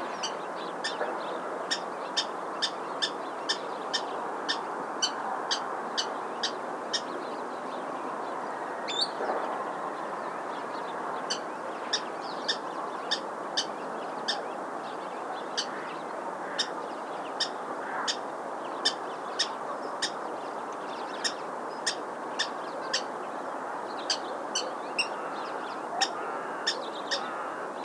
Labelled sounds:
Water Rail (Rallus aquaticus)
- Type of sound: call